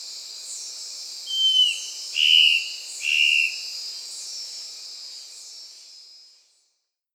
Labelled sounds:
Black-spotted Bare-eye (Phlegopsis nigromaculata)
- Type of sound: song
- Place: Reserva Natural Palmarí, Rio Javarí, AM, Brazil
- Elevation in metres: 80
- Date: 2018-09-05 10:00